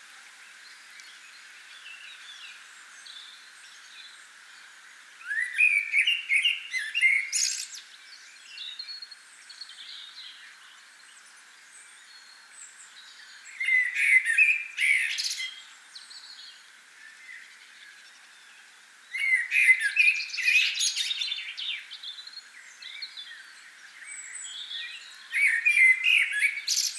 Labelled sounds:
Common Blackbird (Turdus merula)
- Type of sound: song